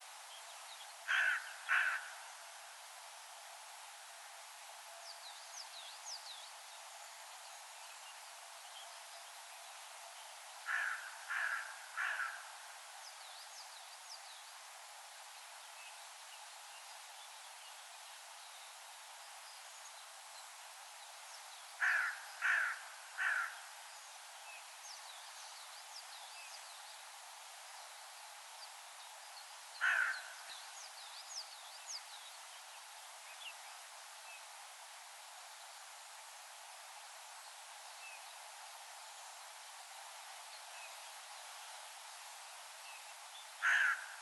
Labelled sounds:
Carrion Crow (Corvus corone)
- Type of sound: call
- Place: Stadtwald Augsburg, WEST OF LANGES GERÄUMT, Germany
- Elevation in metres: 500
- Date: 2015-06-06 06:30